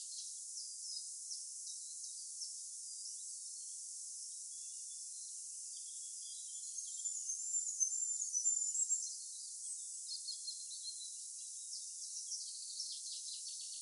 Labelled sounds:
Goldcrest (Regulus regulus)
- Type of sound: song